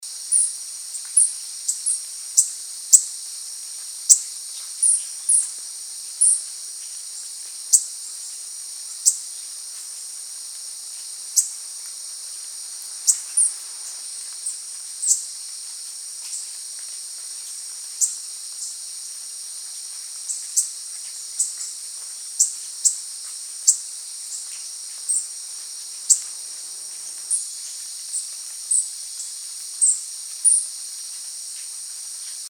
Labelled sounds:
Orange-bellied Flowerpecker (Dicaeum trigonostigma)
- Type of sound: call
- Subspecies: cinereigulare
- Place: Near waterfall trail, Samar National Park, Eastern Visayas, Philippines
- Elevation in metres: 190
- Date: 2020-02-21 08:32